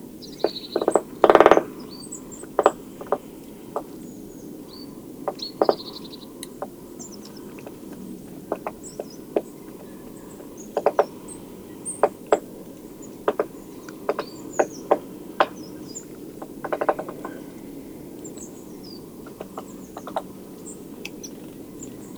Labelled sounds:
Lesser Spotted Woodpecker (Dryobates minor)
- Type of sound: drumming